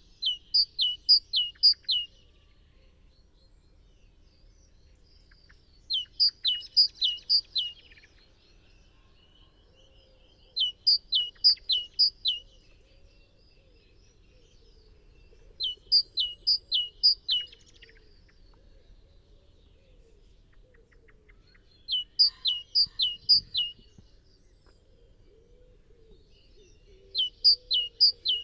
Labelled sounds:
Great Tit (Parus major)
- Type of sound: call